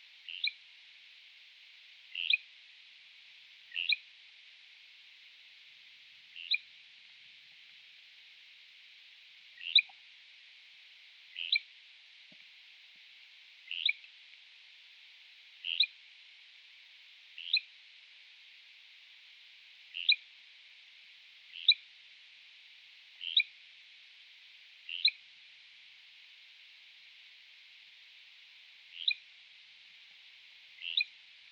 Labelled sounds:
Iberian Grey Shrike (Lanius meridionalis)
- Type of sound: call